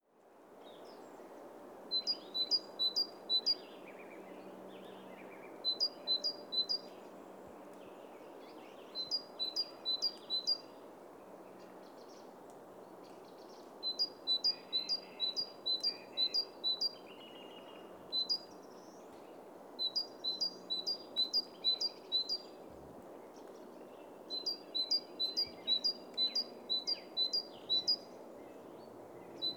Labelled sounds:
Great Tit (Parus major)
- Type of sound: song
- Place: Warszawa, Warszawa, mazowieckie, Poland
- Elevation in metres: 90
- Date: 2020-03-27 17:00
- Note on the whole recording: Pine forest. Singing from the tree top. Sunny and windless